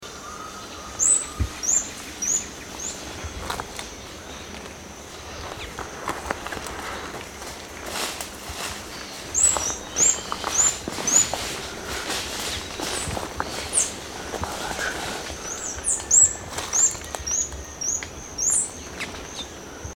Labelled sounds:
Bar-breasted Piculet (Picumnus aurifrons)
- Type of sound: song
- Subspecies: juruanus
- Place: Pimenteiras do Oeste, Rondônia, Brazil
- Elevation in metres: 170
- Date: 2020-11-08 16:00